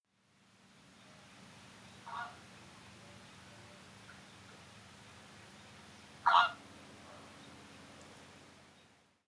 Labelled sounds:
Greater Flamingo (Phoenicopterus roseus)
- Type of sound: flight call
- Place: Área Metropolitana de Sevilla (near Isla Mayor), Sevilla, Andalucía, Spain
- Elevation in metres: 0
- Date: 2018-08-07 07:32